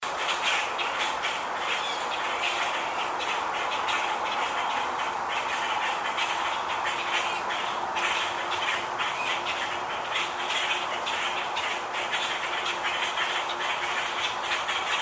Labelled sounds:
Common Grackle (Quiscalus quiscula)
- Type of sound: flight call
- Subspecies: versicolor
- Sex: female, male
- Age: juvenile
- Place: Yard, Croton, New York, United States
- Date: 2013-07-06 07:30
- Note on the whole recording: Coming back again today to feed on seeds in my window feeder